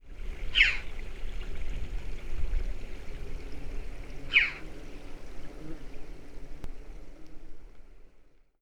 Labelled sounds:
Red-billed Chough (Pyrrhocorax pyrrhocorax)
- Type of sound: flight call
- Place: La Salle-les-Alpes, Hautes-Alpes, Provence-Alpes-Côte d'Azur, France
- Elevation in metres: 2600
- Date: 2018-07-14 12:30